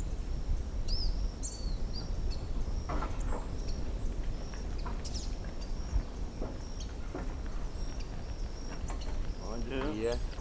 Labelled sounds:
Rufous-thighed Kite (Harpagus diodon)
- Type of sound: song